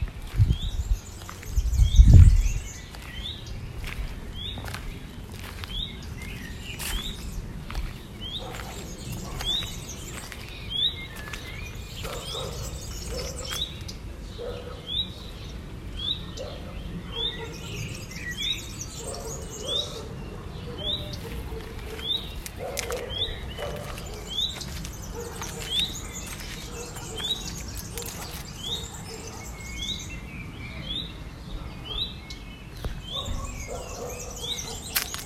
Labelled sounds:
Common Redstart (Phoenicurus phoenicurus)
- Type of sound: call